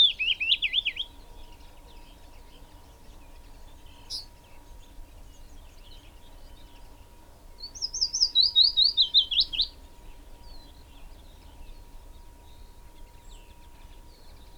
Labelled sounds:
Willow Warbler (Phylloscopus trochilus)
- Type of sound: song